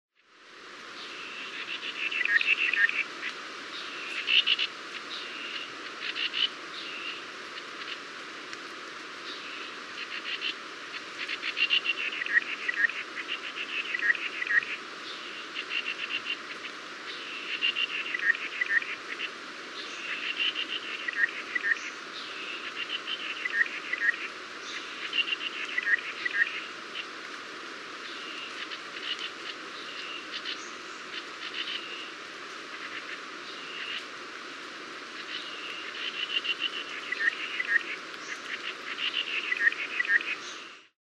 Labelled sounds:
Cape Batis (Batis capensis)
- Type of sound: call
- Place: Magoebaskloof, Tzaneen, Limpopo, South Africa
- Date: 2013-02-05 12:00